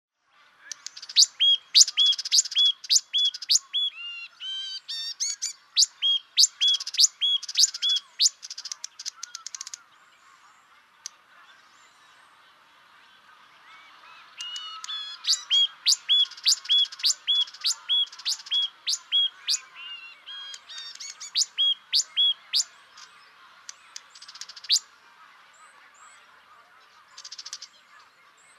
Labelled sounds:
Red-faced Cisticola (Cisticola erythrops)
- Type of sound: song
- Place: Lake Awassa, Ethiopia
- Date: 2015-12-18 8:00